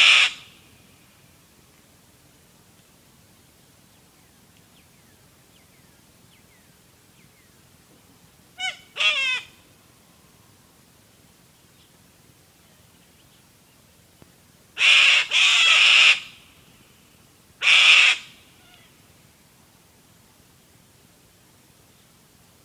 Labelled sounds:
Little Corella (Cacatua sanguinea)
- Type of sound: call